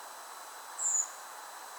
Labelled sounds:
Redwing (Turdus iliacus)
- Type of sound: nocturnal flight call
- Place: Hov, Uppsala, Uppsala län, Sweden
- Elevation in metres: 30
- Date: 2021-09-20 03:11